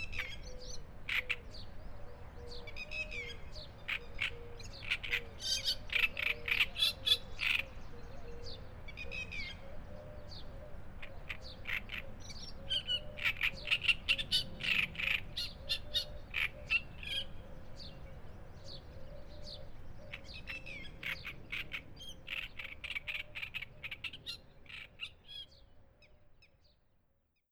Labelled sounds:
Great Reed Warbler (Acrocephalus arundinaceus)
- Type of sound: song